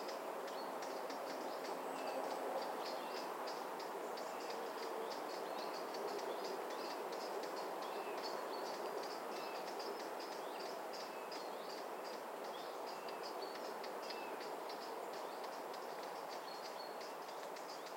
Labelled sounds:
Eurasian Blackcap (Sylvia atricapilla)